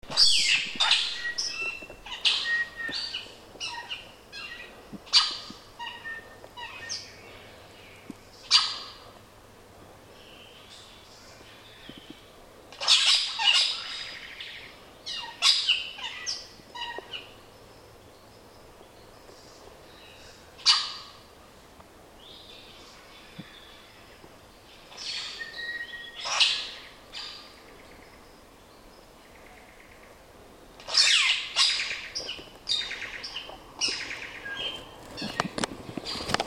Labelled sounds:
Tooth-billed Bowerbird (Scenopoeetes dentirostris)
- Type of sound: call, song
- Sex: male
- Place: Crater Lakes National Park (near Lake Barrine), Queensland, Australia
- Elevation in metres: 750
- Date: 2013-10-08 09:00
- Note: Singing above his bower stage, note the mimicry of Bower's Shrike-thrush contact call